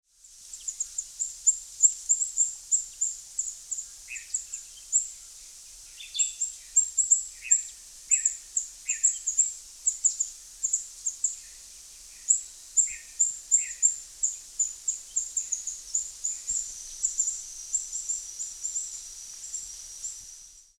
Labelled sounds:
Grey Penduline Tit (Anthoscopus caroli)
- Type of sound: call
- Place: Kasanka National Park, Zambia
- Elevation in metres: 1200
- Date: 2020-04-10